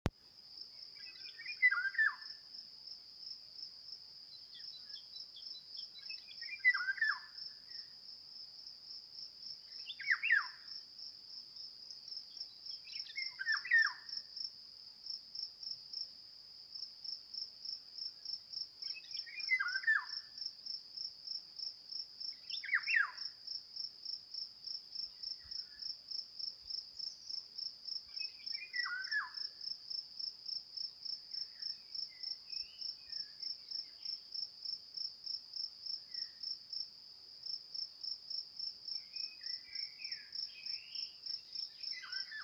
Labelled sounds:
Eurasian Golden Oriole (Oriolus oriolus)
- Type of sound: song
- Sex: male
- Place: Cuenca Alta del Manzanares (near Soto del Real), Madrid, Comunidad de Madrid, Spain
- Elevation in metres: 950
- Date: 2019-05-14 18:50
- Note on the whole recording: Grabación integra amplificada